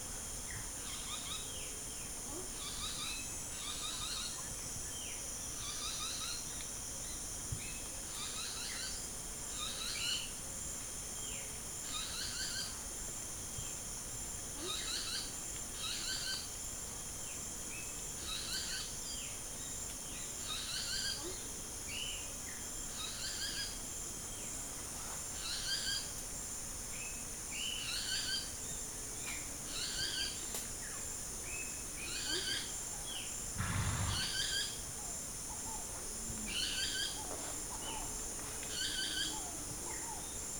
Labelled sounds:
Boat-billed Flycatcher (Megarynchus pitangua)
- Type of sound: call
- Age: adult
- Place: Estreito, Maranhão Fazenda Monte pio, Brazil
- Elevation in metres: 240
- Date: 2023-07-08 16:20
- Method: in the hand